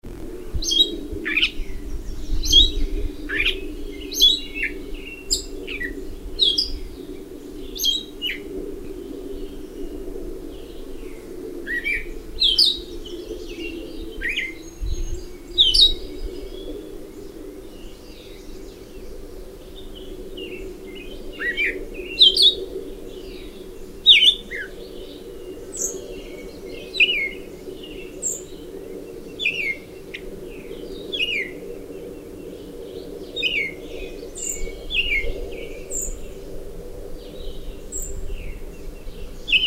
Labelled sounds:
Grey Catbird (Dumetella carolinensis)
- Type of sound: song
- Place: Cherohala Skyway, North River Rd, Cherokee National Forest, North Carolina, United States
- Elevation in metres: 1350
- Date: 2011-05-29
- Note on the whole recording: Singing from a poplar, filtered out some wind at the 1:10 mark